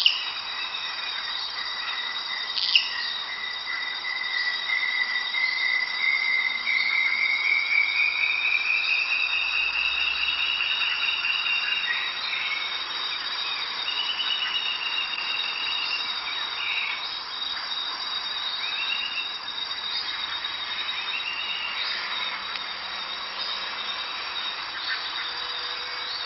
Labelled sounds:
Brown Tinamou (Crypturellus obsoletus)
- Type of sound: song